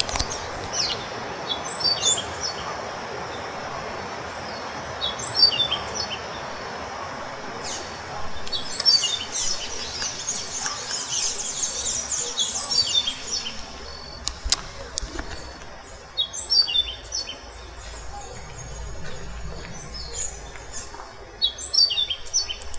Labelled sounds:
Orange-billed Nightingale-Thrush (Catharus aurantiirostris)
- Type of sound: call